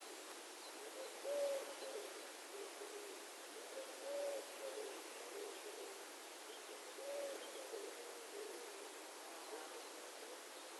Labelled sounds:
Common Wood Pigeon (Columba palumbus)
- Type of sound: call
- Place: Stadtwald Augsburg, WEST OF LANGES GERÄUMT, Germany
- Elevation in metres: 500
- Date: 2015-06-07 07:30